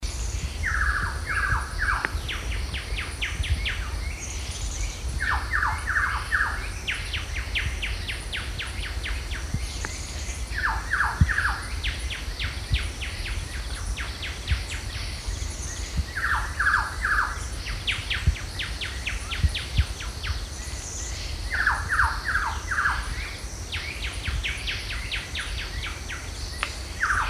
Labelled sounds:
Oriole Whistler (Pachycephala orioloides)
- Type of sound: song
- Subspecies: christophori
- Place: Baranaigasi Ridge, Makira, Solomon Islands
- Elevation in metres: 900
- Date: 2006-11-29 18:15
- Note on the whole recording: Not seen. Tape ref. A 598-633